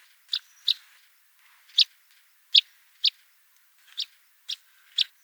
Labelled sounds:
Red Crossbill (Loxia curvirostra)
- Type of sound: flight call
- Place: Stribugliano, Grosseto, Tuscany, Italy
- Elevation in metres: 1000
- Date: 2012-11-08 11:00